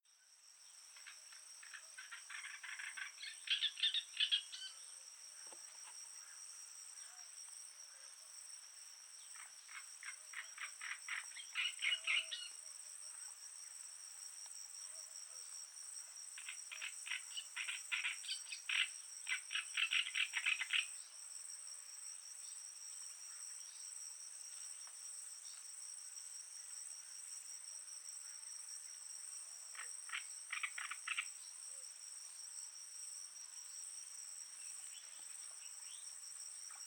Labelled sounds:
Great Reed Warbler (Acrocephalus arundinaceus)
- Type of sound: song
- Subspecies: arundinaceus
- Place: Bango, Saint-Louis, Senegal
- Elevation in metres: 0
- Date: 2016-11-18 07:30
- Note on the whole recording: First singing quietly, then (00:52) more loudly or closer by